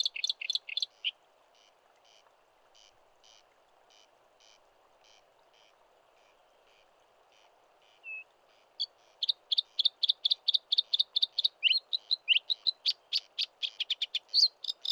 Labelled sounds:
Bluethroat (Luscinia svecica)
- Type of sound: song